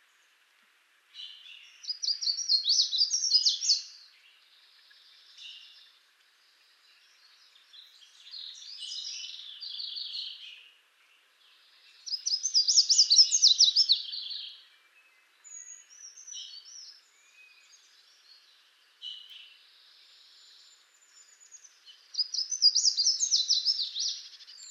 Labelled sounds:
Red-faced Warbler (Cardellina rubrifrons)
- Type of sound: song